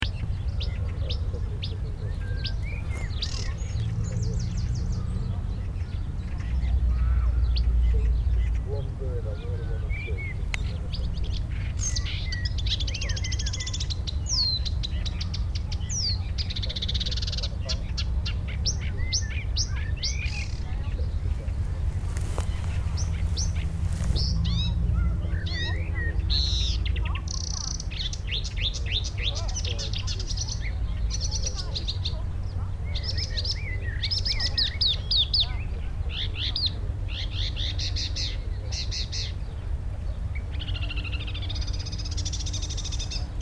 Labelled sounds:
Marsh Warbler (Acrocephalus palustris)
- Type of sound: song
- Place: Cleethorpes, North East Lincolnshire, England, United Kingdom
- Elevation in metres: 0
- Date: 2012-06-03 16:30